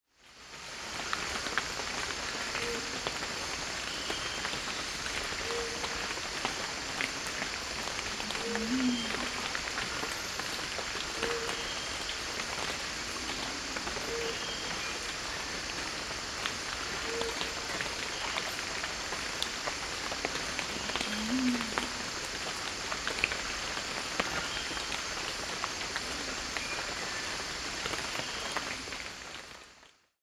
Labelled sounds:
Thick-billed Ground Pigeon (Trugon terrestris)
- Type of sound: song
- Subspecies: terrestris
- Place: near Malagufuk, Klasow Valley, Sorong, Papua Barat, Indonesia
- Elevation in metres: 100
- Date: 2019-08-18 07:00
- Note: Although higher-pitched than in other recordings for this species on XC, this call in this cut is very similar in pitch to those on the Birds of New Guinea app